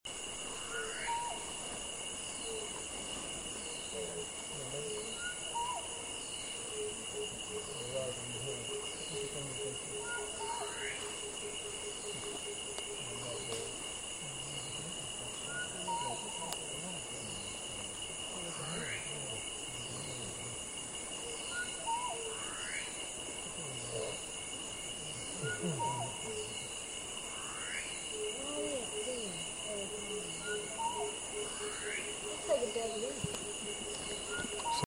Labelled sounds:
Finsch's Rufous Thrush (Stizorhina finschi)
- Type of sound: call
- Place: Ebekawopa, nr Kakum National Park, Ghana
- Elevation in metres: 170
- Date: 2014-03-27 09:30